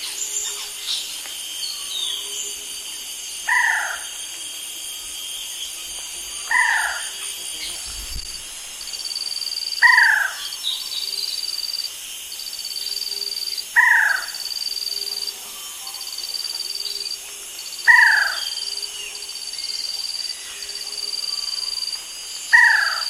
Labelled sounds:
Malayan Banded Pitta (Hydrornis irena)
- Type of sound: call